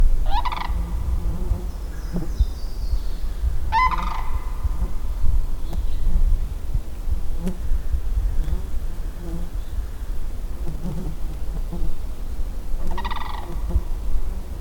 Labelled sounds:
Sandhill Crane (Antigone canadensis)
- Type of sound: call
- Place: Michigan, Sharon Hollow, United States
- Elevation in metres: 250
- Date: 2008-04-22